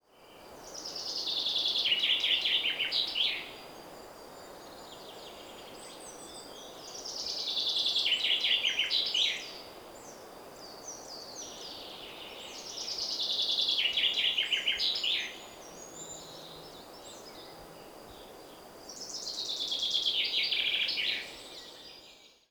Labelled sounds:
Common Chaffinch (Fringilla coelebs)
- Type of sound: song
- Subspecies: coelebs
- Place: Termes, Lozère, Languedoc-Roussillon Midi-Pyrénées, France
- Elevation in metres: 1100
- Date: 2016-06-26 17:00